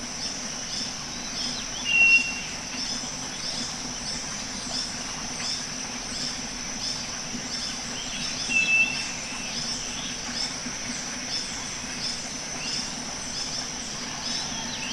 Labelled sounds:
Southern Nightingale-Wren (Microcerculus marginatus)
- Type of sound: song